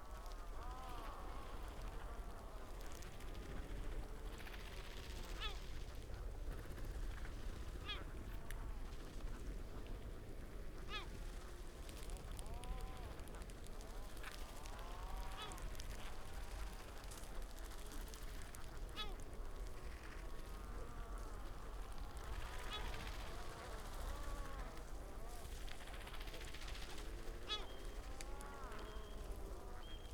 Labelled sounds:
Atlantic Puffin (Fratercula arctica)
- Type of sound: call